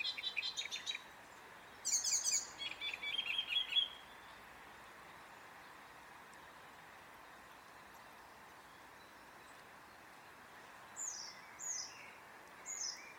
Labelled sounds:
Icterine Warbler (Hippolais icterina)
- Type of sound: song